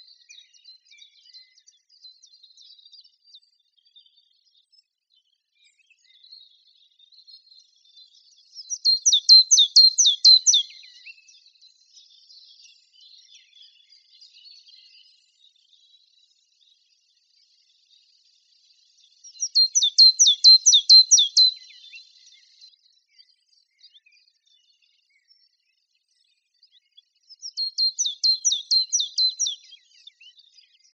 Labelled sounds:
Common Chiffchaff (Phylloscopus collybita)
- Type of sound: song